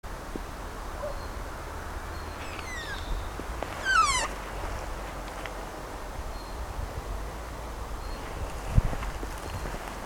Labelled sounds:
Spotted Nutcracker (Nucifraga caryocatactes)
- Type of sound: call
- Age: juvenile
- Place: Khonuu, Momskiy Natsional'nyy Ulus, Respublika Sakha (Yakutiya), Russian Federation
- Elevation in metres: 200
- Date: 2021-07-22 09:30